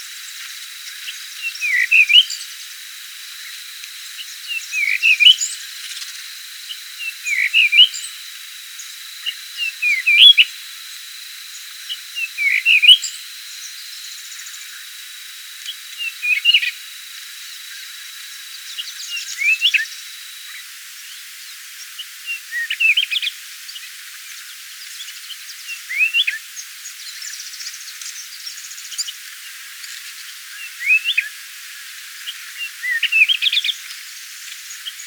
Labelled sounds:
Cape Robin-Chat (Cossypha caffra)
- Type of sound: song